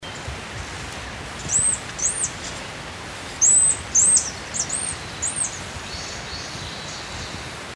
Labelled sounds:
Tawny-rumped Tyrannulet (Phyllomyias uropygialis)
- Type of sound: call
- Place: Imbabura: Intag: Laguna Cuicocha-Apuela road, Ecuador
- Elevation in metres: 3050
- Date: 1995-01-09 06:45